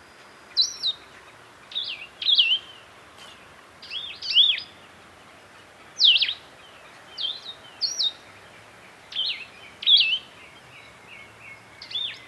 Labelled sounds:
Blue-headed Vireo (Vireo solitarius)